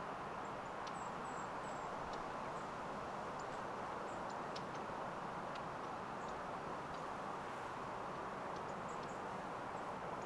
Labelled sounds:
Long-tailed Tit (Aegithalos caudatus)